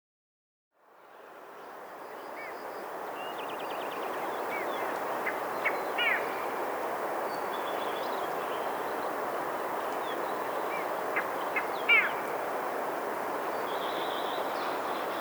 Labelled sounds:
Solitary Snipe (Gallinago solitaria)
- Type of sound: flight call
- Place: Tunkinskiy rayon, Buryatia, Russian Federation
- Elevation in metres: 850
- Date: 2011-06-13 06:30
- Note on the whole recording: Determination Vladimir Arkhipov, thank you very much